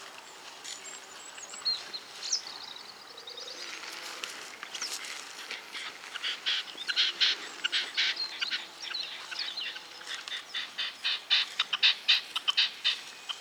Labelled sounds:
Red-legged Partridge (Alectoris rufa)
- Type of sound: song